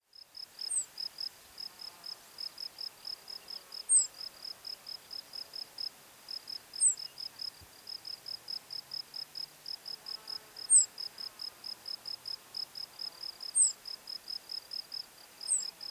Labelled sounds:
Rock Bunting (Emberiza cia)
- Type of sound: alarm call
- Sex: female
- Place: Lavigerie, Cantal, Auvergne-Rhône-Alpes, France
- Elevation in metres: 1300
- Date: 2017-05-24 14:35